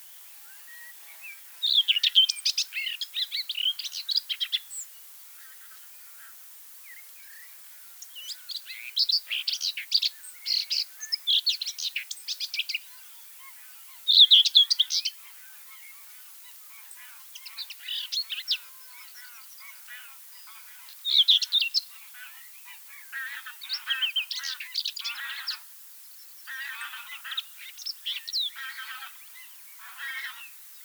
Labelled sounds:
Common Whitethroat (Curruca communis)